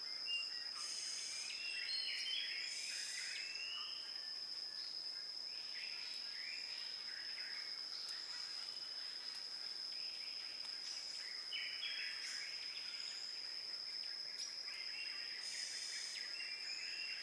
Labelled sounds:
Dark-backed Weaver (Ploceus bicolor)
- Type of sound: song
- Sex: male
- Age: adult
- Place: Mbam et Djerem National Park, WCS research station for Chimpanzee studies, main camp, Cameroon
- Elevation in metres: 750
- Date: 2019-03-04 08:00
- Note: Male heard on forest interior, but close a the edge of a forest gap, maybe from canopy